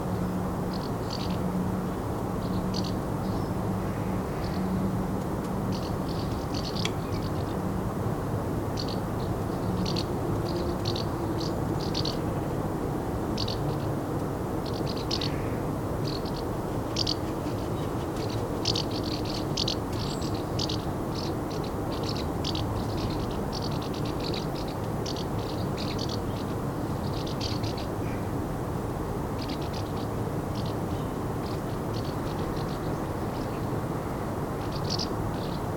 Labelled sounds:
Common House Martin (Delichon urbicum)
- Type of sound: anthropogenic, flight call
- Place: Great Britain (near Shirley), West Midlands, England, United Kingdom
- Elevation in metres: 130
- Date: 2021-08-03 07:00
- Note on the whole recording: Recorded feeding over a suburban garden close to where they are breeding. No modifications of the recording have been made